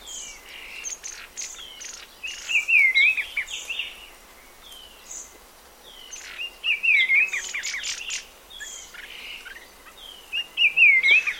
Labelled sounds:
Elliot's Laughingthrush (Trochalopteron elliotii)
- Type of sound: call, song
- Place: Foping Nature Reserve, Qinling Mountains, Shaanxi, China
- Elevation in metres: 1600
- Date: 2015-05-28 08:30